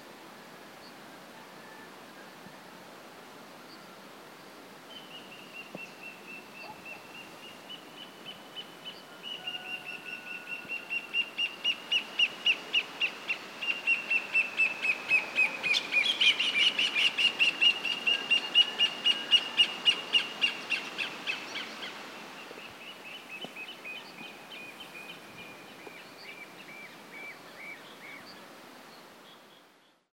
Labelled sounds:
Pacific Hornero (Furnarius cinnamomeus)